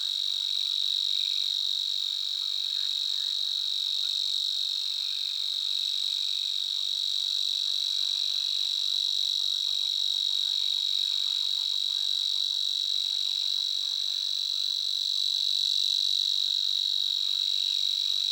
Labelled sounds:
Savi's Warbler (Locustella luscinioides)
- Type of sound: song